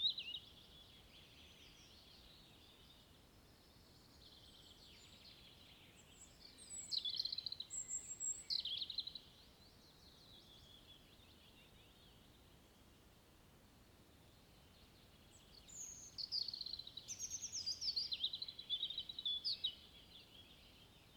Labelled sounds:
European Robin (Erithacus rubecula)
- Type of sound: song